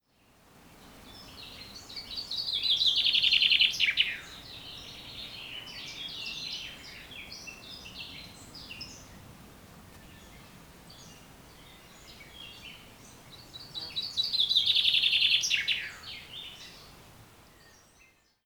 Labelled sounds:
Common Chaffinch (Fringilla coelebs)
- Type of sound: song
- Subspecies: moreletti
- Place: Azores, Portugal
- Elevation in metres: 480
- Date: 2015-07-04 15:30
- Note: Same bird as XC257178